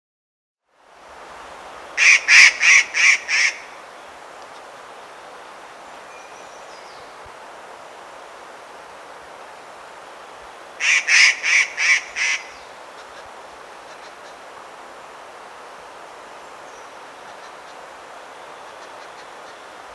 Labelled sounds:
Grey Treepie (Dendrocitta formosae)
- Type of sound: call
- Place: Rimchu, Punakha, Bhutan
- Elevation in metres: 1400
- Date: 1994-05-21 10:00